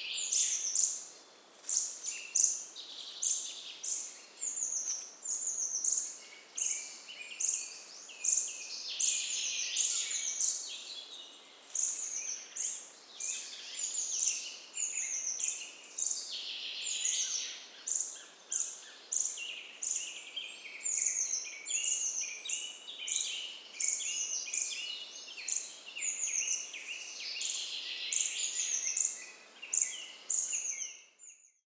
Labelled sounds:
Eurasian Nuthatch (Sitta europaea)
- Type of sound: call